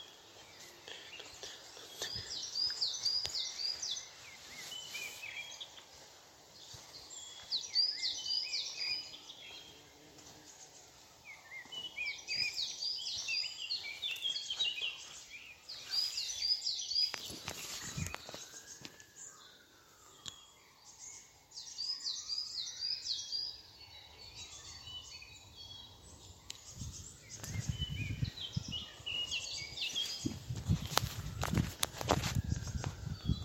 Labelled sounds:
Coal Tit (Periparus ater)
- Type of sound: song